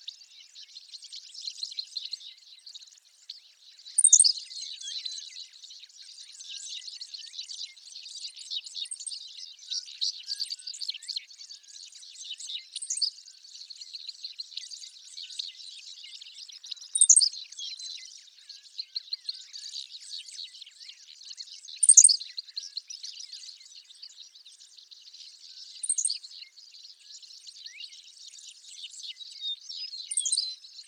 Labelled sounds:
Henslow's Sparrow (Centronyx henslowii)
- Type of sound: song